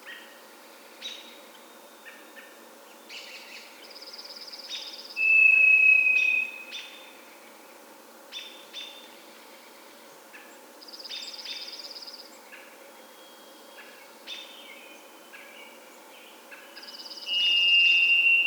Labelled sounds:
Varied Thrush (Ixoreus naevius)
- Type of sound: song